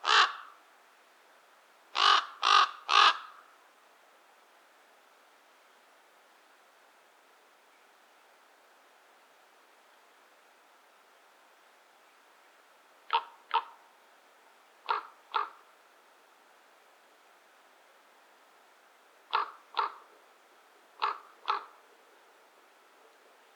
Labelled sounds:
Northern Raven (Corvus corax)
- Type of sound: call